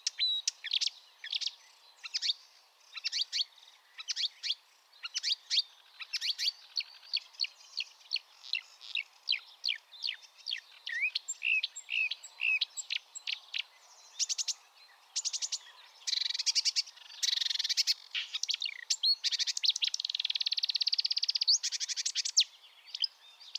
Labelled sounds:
Marsh Warbler (Acrocephalus palustris)
- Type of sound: song